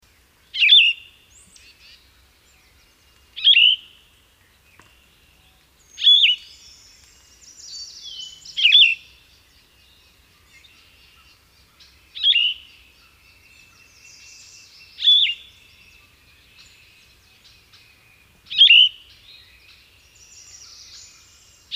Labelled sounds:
Yellow-throated Vireo (Vireo flavifrons)
- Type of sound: song
- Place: Barn Island Wildlife Management Area, New London Co., Connecticut, United States
- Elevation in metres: 5
- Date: 2010-05-08 10:00